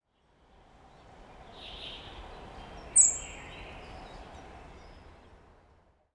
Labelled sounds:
Pale Thrush (Turdus pallidus)
- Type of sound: call
- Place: Tianlin Community, Shanghai, China
- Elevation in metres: 10
- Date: 2024-03-04 07:16